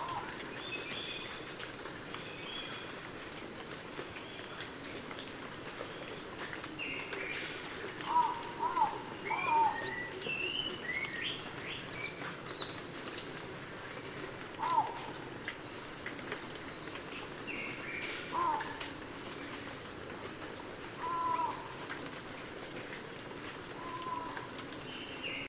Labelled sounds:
Brown-headed Crow (Corvus fuscicapillus)
- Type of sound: call